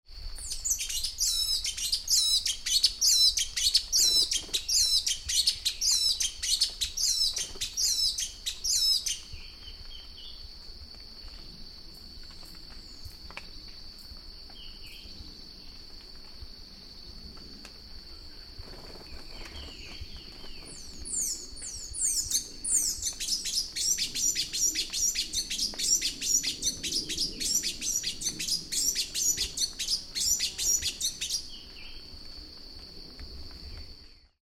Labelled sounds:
Magpie Tanager (Cissopis leverianus)
- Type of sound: song
- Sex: female, male
- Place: Camanducaia, Minas Gerais, Brazil
- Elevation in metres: 1400
- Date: 2012-12-31 09:30